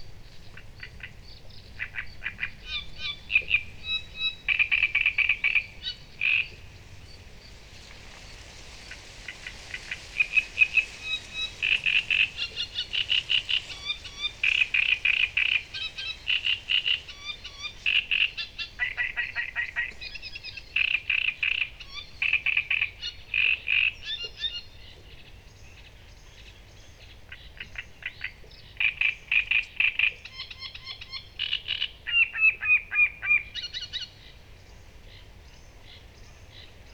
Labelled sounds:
Great Reed Warbler (Acrocephalus arundinaceus)
- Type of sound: song